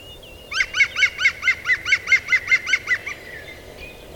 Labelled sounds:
European Green Woodpecker (Picus viridis)
- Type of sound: song
- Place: Kalmthout, Antwerpen, Vlaanderen, Belgium
- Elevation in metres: 30
- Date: 2018-05-12 00:00